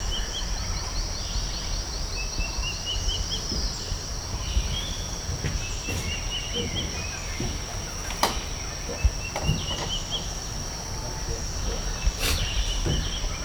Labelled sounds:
Square-tailed Drongo-Cuckoo (Surniculus lugubris)
- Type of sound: song
- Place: Taman Negara, Sungai Relau, Merapoh, Pahang, Malaysia
- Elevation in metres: 180
- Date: 2024-04-07 08:08